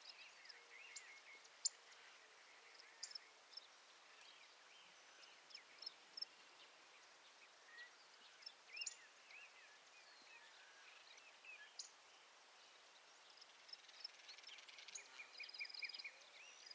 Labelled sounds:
Scaled Quail (Callipepla squamata)